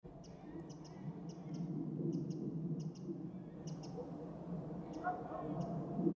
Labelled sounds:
Eurasian Wren (Troglodytes troglodytes)
- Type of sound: alarm call, call
- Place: Gmina Pszczyna (near Łąka), pszczyński, śląskie, Poland
- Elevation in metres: 240
- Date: 2016-01-11 09:30